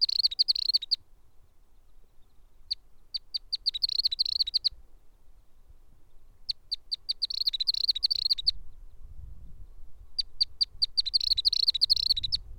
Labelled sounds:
Buff-winged Cinclodes (Cinclodes fuscus)
- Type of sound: song